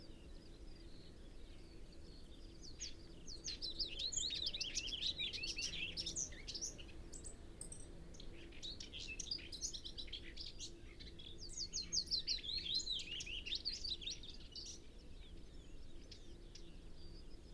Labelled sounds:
Lesser Whitethroat (Curruca curruca)
- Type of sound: song
- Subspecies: curruca
- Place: Ryedale District, (near Helperthorpe), North Yorkshire, England, United Kingdom
- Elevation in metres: 80
- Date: 2019-05-30 05:33